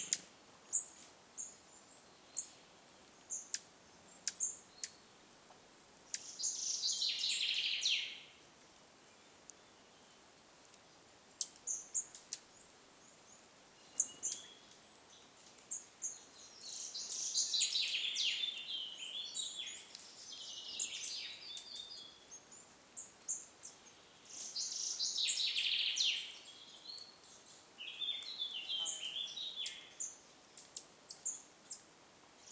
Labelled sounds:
Long-tailed Tit (Aegithalos caudatus)
- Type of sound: call